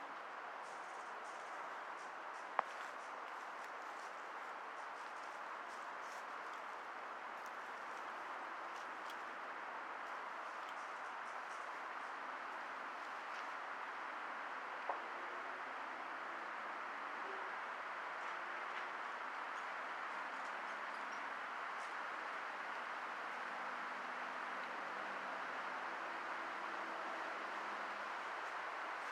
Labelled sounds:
Green-breasted Mountaingem (Lampornis sybillae)
- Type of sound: flight call, song
- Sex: male
- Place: Reserva Biol. Cerro Uyuca, Francisco Morazán, Honduras
- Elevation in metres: 1800
- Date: 2016-12-28 11:00
- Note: Recording amplified & filtered to reduce interference from wind in tree canopy. Habitat was a cleared hiking trail in Pine-oak zone